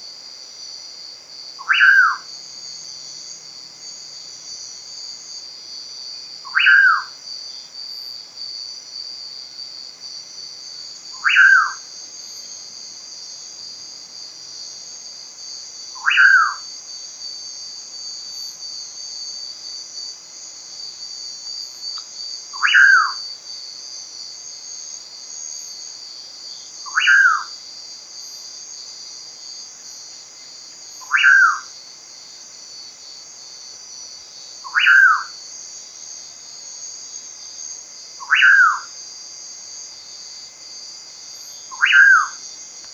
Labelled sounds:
Pauraque (Nyctidromus albicollis)
- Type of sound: song